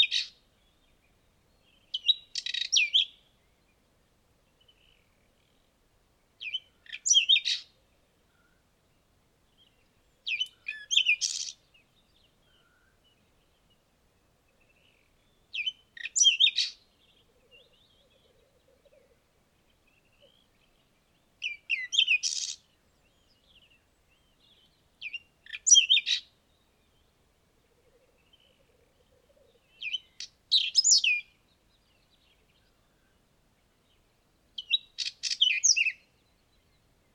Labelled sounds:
Whinchat (Saxicola rubetra)
- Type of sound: song